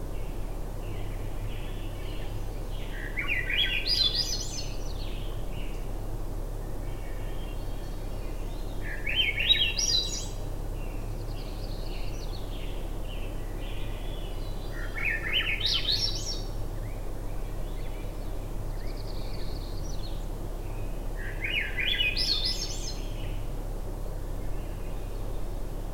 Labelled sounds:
Swainson's Thrush (Catharus ustulatus)
- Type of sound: song